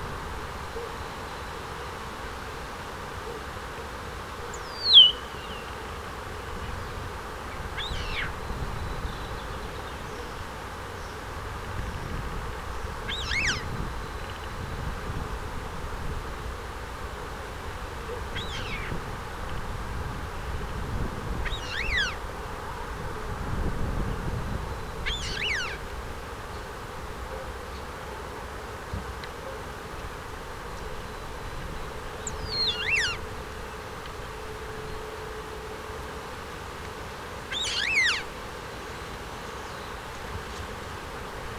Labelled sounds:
Common Starling (Sturnus vulgaris)